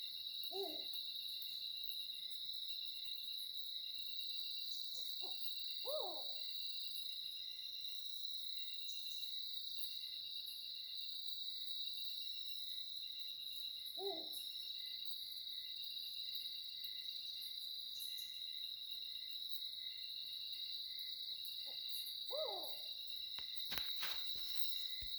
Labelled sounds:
Black-banded Owl (Strix huhula)
- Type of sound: duet